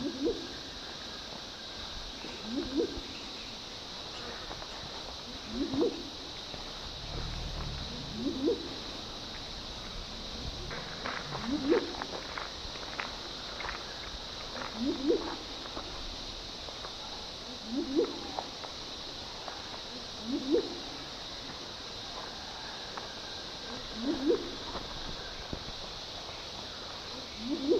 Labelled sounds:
Violaceous Coucal (Centropus violaceus)
- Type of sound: call